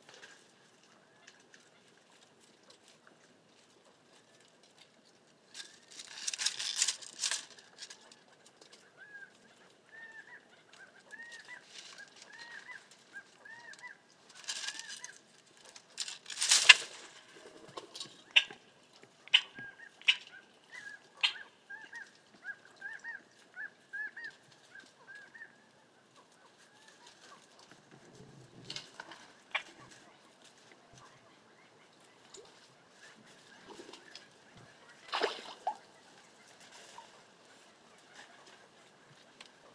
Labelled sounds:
Pied-billed Grebe (Podilymbus podiceps)